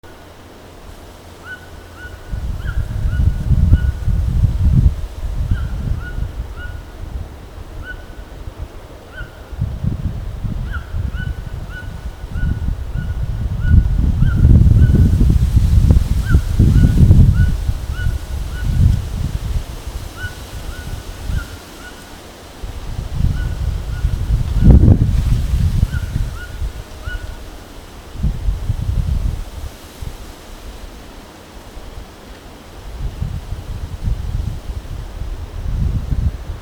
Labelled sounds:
White-throated Toucan (Ramphastos tucanus)
- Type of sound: song
- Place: vereda El Delirio, Orocue, Casanare, Colombia
- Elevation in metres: 130
- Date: 2012-02-15 16:40